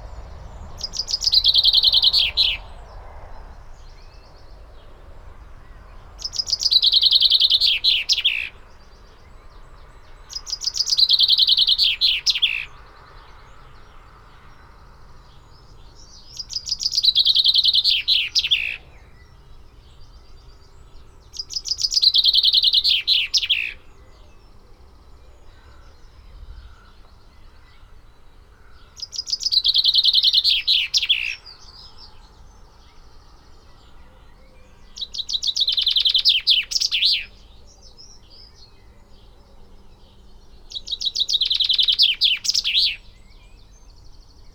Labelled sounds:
Common Chaffinch (Fringilla coelebs)
- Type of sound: song